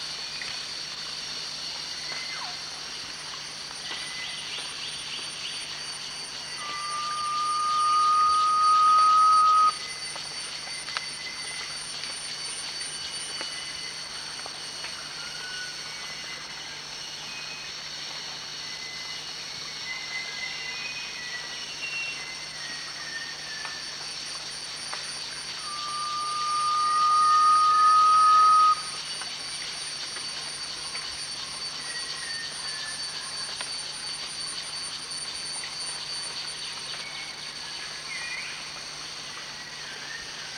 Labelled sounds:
Black-crowned Pitta (Erythropitta ussheri)
- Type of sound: song